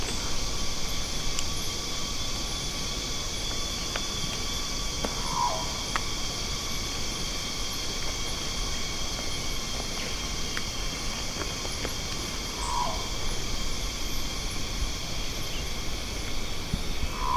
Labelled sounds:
Paradise Drongo (Dicrurus megarhynchus)
- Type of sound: call
- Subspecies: megarhynchus
- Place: Lakamala, Limbin Rd., New Ireland Province, Papua New Guinea
- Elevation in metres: 950
- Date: 2014-02-14 09:00
- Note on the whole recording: Pair seen flying across road, taped and called in. It was being followed by a female Pacific Koel which presumably was trying to parasitize its nest. See: Pacific Koel for recording